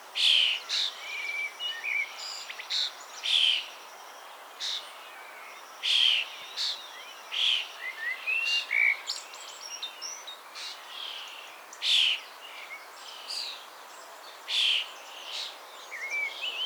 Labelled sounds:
Spotless Starling (Sturnus unicolor)
- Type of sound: call